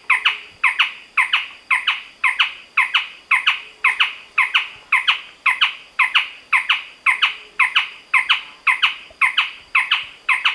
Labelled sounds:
Long-tailed Tapaculo (Scytalopus micropterus)
- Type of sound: song